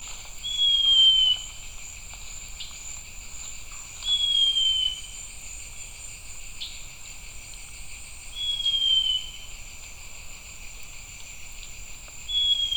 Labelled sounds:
Collared Gnatwren (Microbates collaris)
- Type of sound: song
- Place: Iracema falls, Presidente Figueiredo, Amazonas, Brazil
- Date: 2006-07-25 16:00
- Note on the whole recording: ID certainty 100%. (Archiv. tape 394 side A track 26 seq. C)